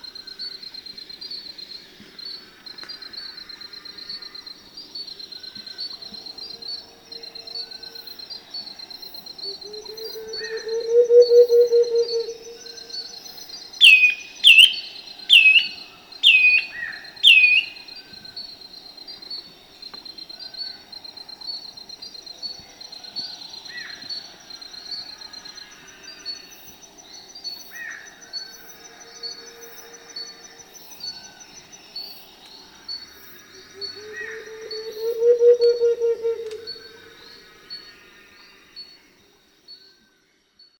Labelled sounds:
Variegated Antpitta (Grallaria varia)
- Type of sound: song